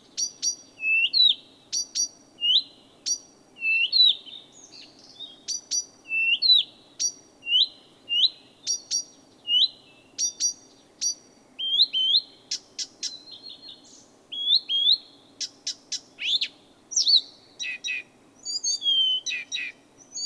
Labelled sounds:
Blyth's Reed Warbler (Acrocephalus dumetorum)